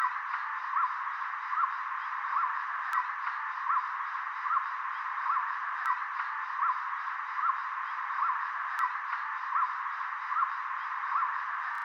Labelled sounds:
Golden-throated Barbet (Psilopogon franklinii)
- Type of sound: call
- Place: Bentong District (near Genting Highlands), Pahang, Malaysia
- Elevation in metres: 1400
- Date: 2019-08-10 03:00
- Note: bird sound heard in dense forest behind chinese temple on way back from Genting